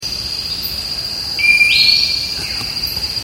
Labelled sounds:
Grey-tailed Piha (Snowornis subalaris)
- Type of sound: song
- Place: Plataforma, San Martin, Peru
- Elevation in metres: 1600
- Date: 2017-07-25 08:00